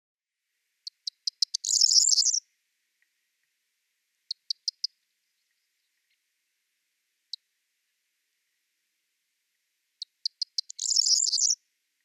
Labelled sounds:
Corn Bunting (Emberiza calandra)
- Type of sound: song, subsong
- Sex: male
- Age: adult
- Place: Gmina Lwówek Śląski (near Lwówek Śląski), Powiat lwówecki, Dolnośląskie, Poland
- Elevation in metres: 220
- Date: 2024-02-08 10:00